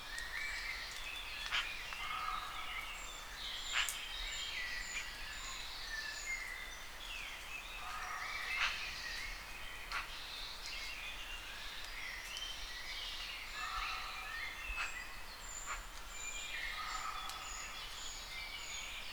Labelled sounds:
Eurasian Treecreeper (Certhia familiaris)